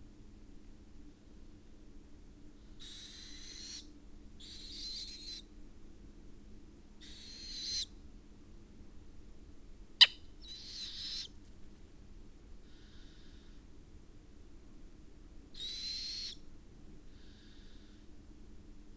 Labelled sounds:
Little Owl (Athene noctua)
- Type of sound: call